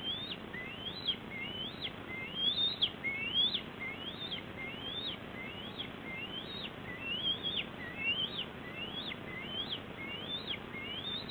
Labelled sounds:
Crested Honey Buzzard (Pernis ptilorhynchus)
- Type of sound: begging call